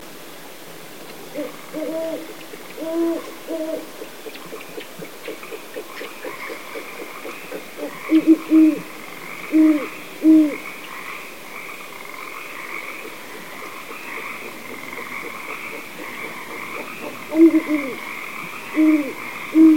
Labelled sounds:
Great Horned Owl (Bubo virginianus)
- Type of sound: call
- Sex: female, male
- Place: Big Dalton Canyon, Glendora, Los Angeles County, California, United States
- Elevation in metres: 380
- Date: 2016-01-24 17:30
- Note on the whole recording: Duetting great horned owls in a canyon with a small creek. The owls were calling from a south-facing slope above the creek. Equipment: Sony PCM-M10, Sennheiser ME62, and a Telinga 22 inch dish. Modifications to the file: cropped and amplified by 38 dB